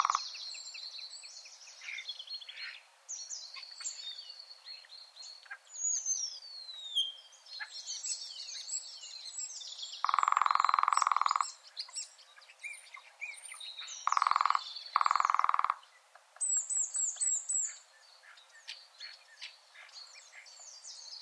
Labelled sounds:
Lesser Spotted Woodpecker (Dryobates minor)
- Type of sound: drumming